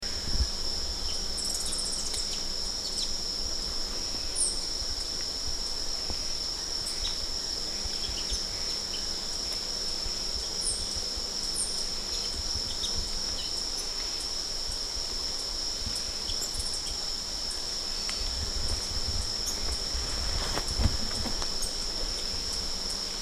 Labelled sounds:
Opal-rumped Tanager (Tangara velia)
- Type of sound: call
- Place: Trairão, Para, Brazil
- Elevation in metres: 110
- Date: 2013-09-25 10:00